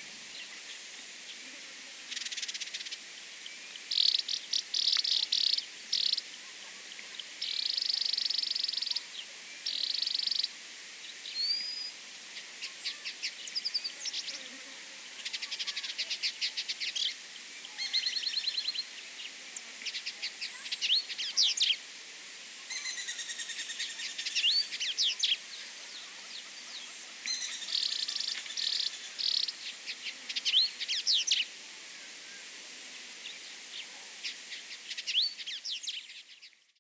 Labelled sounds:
Purple Indigobird (Vidua purpurascens)
- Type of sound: song